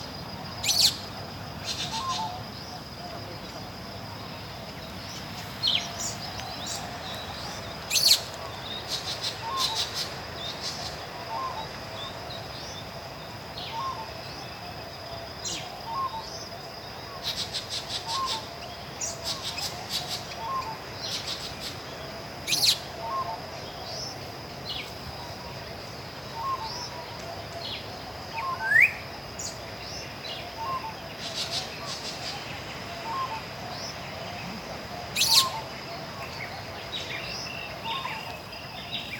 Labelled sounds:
White-bellied Cuckooshrike (Coracina papuensis)
- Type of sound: call
- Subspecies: hypoleuca
- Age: adult
- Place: Charles Darwin University, Darwin Municipality, Northern Territory, Australia
- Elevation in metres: 10
- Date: 2021-04-17 07:11
- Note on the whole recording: repeated squeak note, interspersed with occasional rising 'wirp'